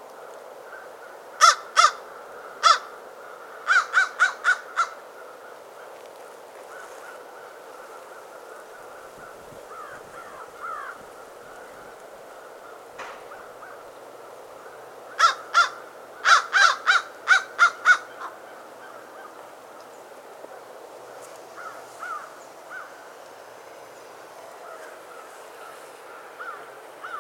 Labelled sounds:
American Crow (Corvus brachyrhynchos)
- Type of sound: call